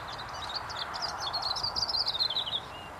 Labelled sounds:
Cape Grassbird (Sphenoeacus afer)
- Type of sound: call
- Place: Sir Lowry's Pass, South Africa
- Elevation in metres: 480
- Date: 2022-07-31 07:30